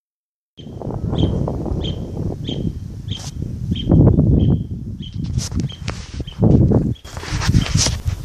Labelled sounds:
Lesser Honeyguide (Indicator minor)
- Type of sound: call
- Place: Camperdown, Indlovu DC, KwaZulu-Natal, South Africa
- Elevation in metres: 700
- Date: 2017-09-18 13:30
- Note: No modification. In the canopy of a tree. Would call from one position a number of times and then fly to another position to call. Hard to see the plumage as it was high in the tree with a bright sky behind it. The underside was light (white/grey), dark tips to the tail